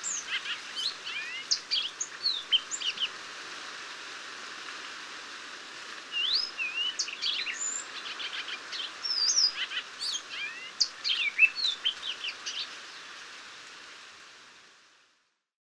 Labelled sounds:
Reichard's Seedeater (Crithagra reichardi)
- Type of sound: song